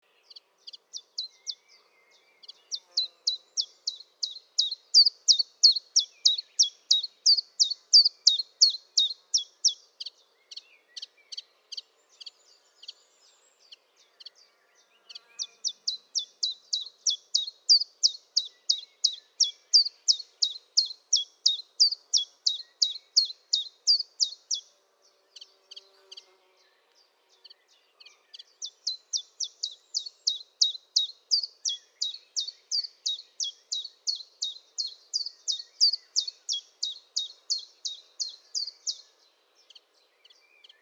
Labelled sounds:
Common Chiffchaff (Phylloscopus collybita)
- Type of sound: song
- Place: Val-Maravel, Drome, Rhone-Alpes, France
- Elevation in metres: 1200
- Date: 2013-06-16 08:00
- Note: 2eme ind